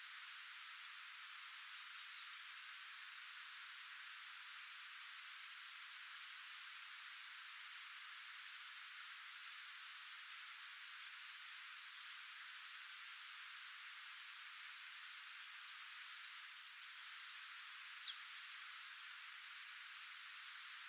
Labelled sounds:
Goldcrest (Regulus regulus)